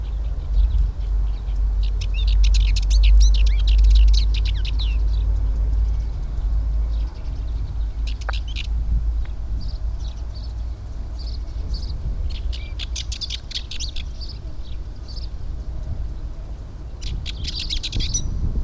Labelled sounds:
Cyprus Warbler (Curruca melanothorax)
- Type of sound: call, song
- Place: Peyia, Paphos, Cyprus
- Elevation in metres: 60
- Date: 2018-06-02 09:30